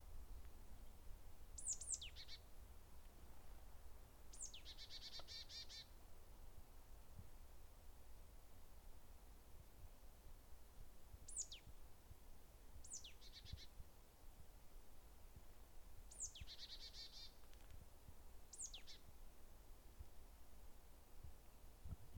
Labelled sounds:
Marsh Tit (Poecile palustris)
- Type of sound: call
- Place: City of Canterbury (near Waltham), Kent, England, United Kingdom
- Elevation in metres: 110
- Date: 2022-01-20 16:00